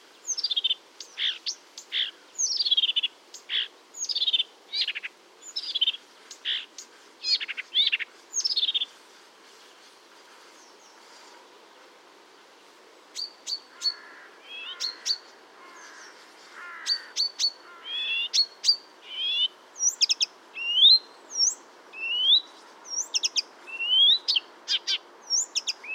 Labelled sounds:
Blyth's Reed Warbler (Acrocephalus dumetorum)